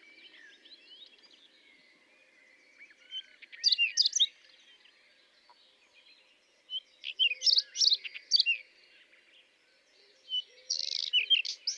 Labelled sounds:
Northern Wheatear (Oenanthe oenanthe)
- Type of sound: song
- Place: Grimmerud, Örlen Västra Götaland, Sweden
- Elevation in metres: 110
- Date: 2016-05-19 03:46